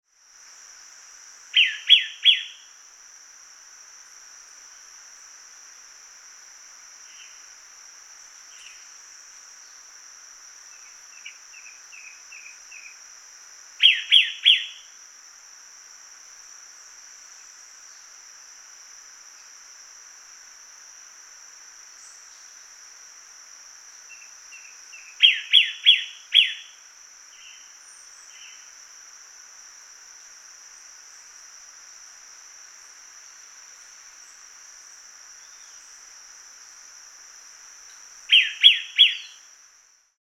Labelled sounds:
Yungas Manakin (Chiroxiphia boliviana)
- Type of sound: song
- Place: Cock-of-the-Rock Lodge, San Pedro, Pilcopata Road, Dpto. Cusco, Peru
- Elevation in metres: 1400
- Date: 2016-12-24